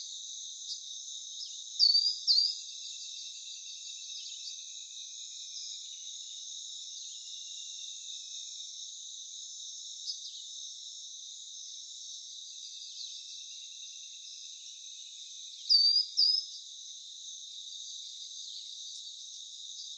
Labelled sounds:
Mishana Tyrannulet (Zimmerius villarejoi)
- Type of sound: song
- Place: Quebrada Upaquihua, San Martin dept., Peru
- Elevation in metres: 260
- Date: 2015-07-27 08:30